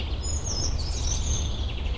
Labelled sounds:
Short-toed Treecreeper (Certhia brachydactyla)
- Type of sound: song
- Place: Tureň, Senec District, Bratislava Region, Slovakia
- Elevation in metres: 130
- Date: 2015-07-04 04:30